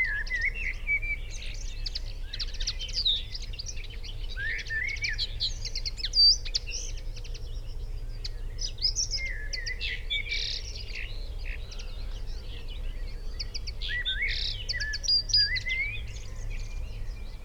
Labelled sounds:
Common Linnet (Linaria cannabina)